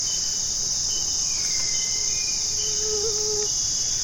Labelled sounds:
Slate-colored Hawk (Buteogallus schistaceus)
- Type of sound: call
- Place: Madre Selva, Loreto, Peru
- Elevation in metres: 100
- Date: 2014-11-19 06:09
- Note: Terra firme forest. Only vocalized once